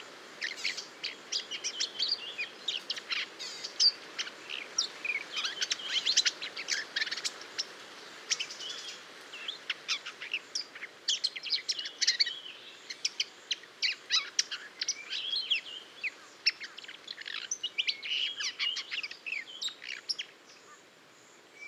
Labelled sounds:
Marsh Warbler (Acrocephalus palustris)
- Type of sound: subsong